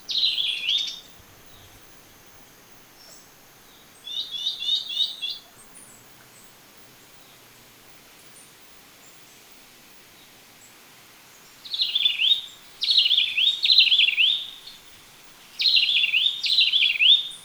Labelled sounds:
Rufous-naped Greenlet (Pachysylvia semibrunnea)